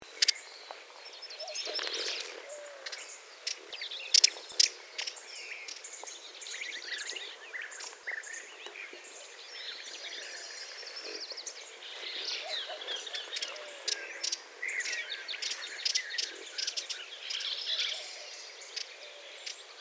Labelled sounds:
Broad-billed Hummingbird (Cynanthus latirostris)
- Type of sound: call
- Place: Arivaca Cienega, Pima Co., Arizona, United States
- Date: 2009-05-22 11:10
- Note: calls from a foraging male